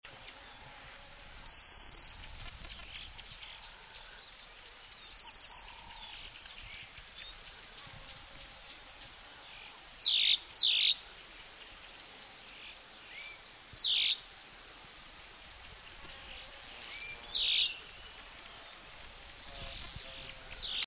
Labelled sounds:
Black Cuckooshrike (Campephaga flava)
- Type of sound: Song
- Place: B8 rest stop (150km from Divundu), Namibia
- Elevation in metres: 1200
- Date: 2009-11-19 12:04